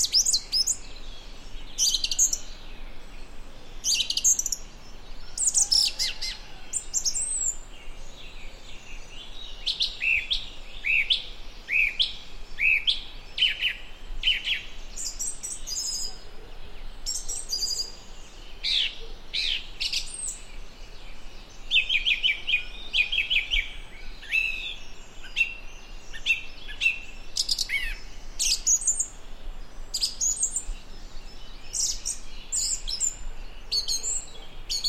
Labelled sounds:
Song Thrush (Turdus philomelos)
- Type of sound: song